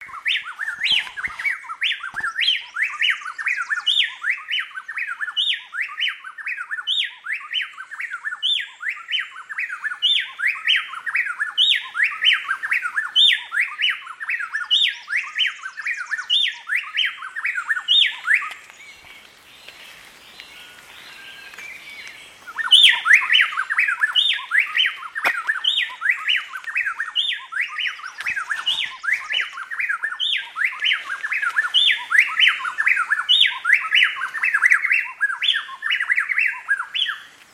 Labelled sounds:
Plain-tailed Wren (Pheugopedius euophrys)
- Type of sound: song
- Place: Cosanga, Quijos, Napo, Ecuador
- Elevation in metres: 2100
- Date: 2022-10-09 05:45